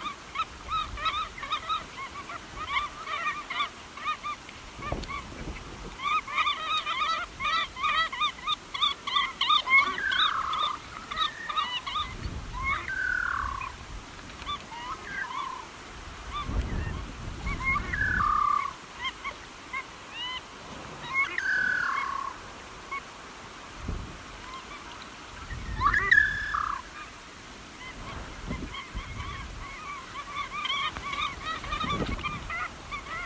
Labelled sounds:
Hooded Grebe (Podiceps gallardoi)